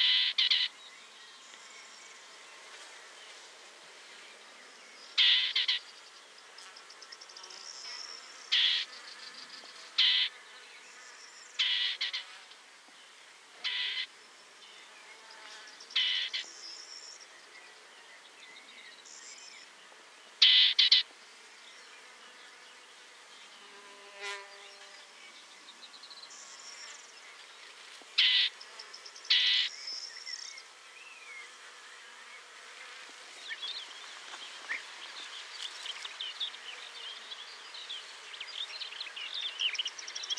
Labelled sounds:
Dartford Warbler (Curruca undata)